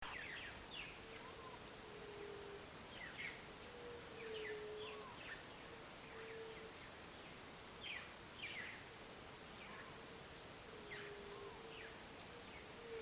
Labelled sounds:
Collared Forest Falcon (Micrastur semitorquatus)
- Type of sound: call, song
- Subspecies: semitorquatus
- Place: Capanema, Parana, Brazil
- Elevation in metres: 240
- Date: 2014-04-12 13:00